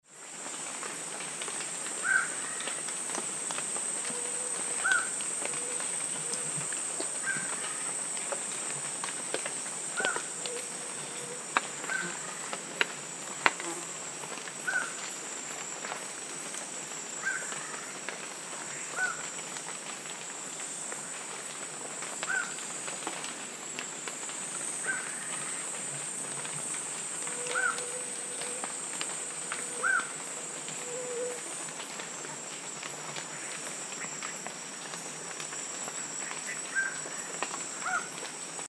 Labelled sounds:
Black-crowned Antshrike (Thamnophilus atrinucha)
- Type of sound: call
- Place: El Valle-Utría National Park Trail, Colombia
- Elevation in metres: 30
- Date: 2017-01-29 08:01